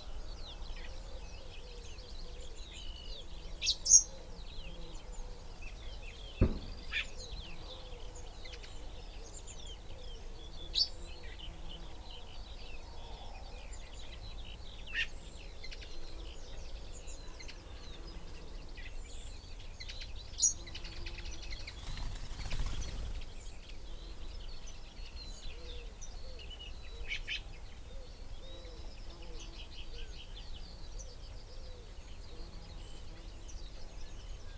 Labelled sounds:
Common Blackbird (Turdus merula)